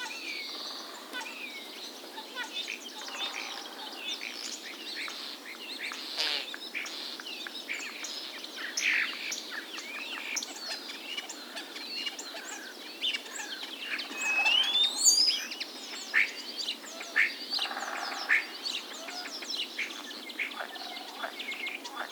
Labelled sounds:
Common Starling (Sturnus vulgaris)